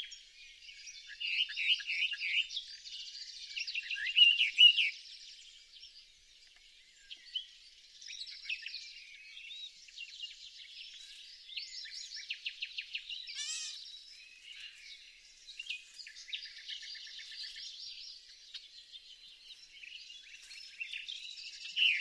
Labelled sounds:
Western Orphean Warbler (Curruca hortensis)
- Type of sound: song